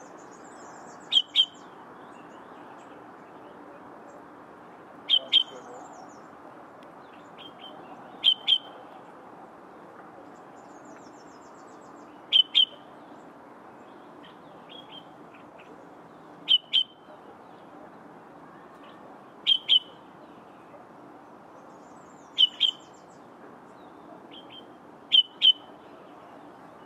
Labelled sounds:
Cape Bulbul (Pycnonotus capensis)
- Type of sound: call
- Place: Cape Town, Cape Town, Western Cape, South Africa
- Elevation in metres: 170
- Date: 2019-04-06 10:00
- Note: Double note call of the Cape Bulbul calling from a tree in Kirstenbosch National Botanical Gardens on a warm sunny morning in autumn